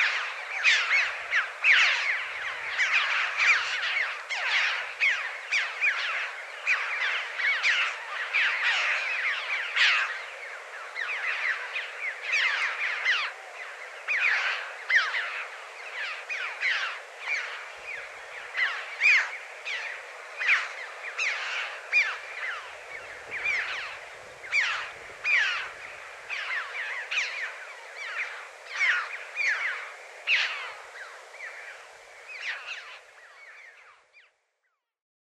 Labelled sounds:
Red-billed Chough (Pyrrhocorax pyrrhocorax)
- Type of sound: call